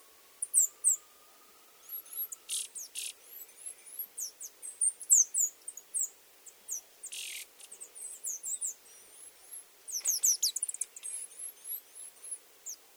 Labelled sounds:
Brassy-breasted Tanager (Tangara desmaresti)